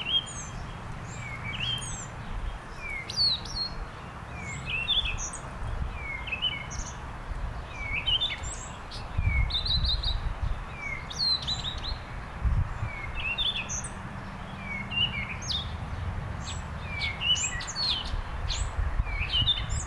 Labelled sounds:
Cape Robin-Chat (Cossypha caffra)
- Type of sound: song